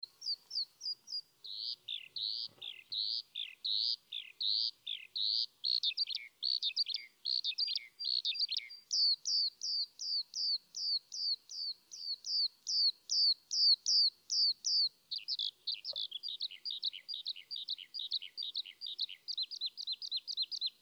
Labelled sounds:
Oriental Skylark (Alauda gulgula)
- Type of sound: song
- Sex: male
- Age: adult
- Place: Qingcao Sha Reservoir, Shanghai, Shanghai, China
- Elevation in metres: 0
- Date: 2019-06-19 09:52
- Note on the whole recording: BY TASCAM 70D& CICADA singing in the sky